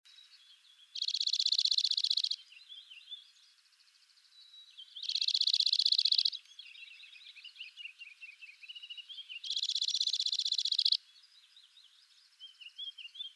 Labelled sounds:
Dark-eyed Junco (Junco hyemalis)
- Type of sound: song
- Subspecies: caniceps
- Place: Wheeler Peak CG, Great Basin NP, Nevada, United States
- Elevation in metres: 3000
- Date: 2018-06-08 05:01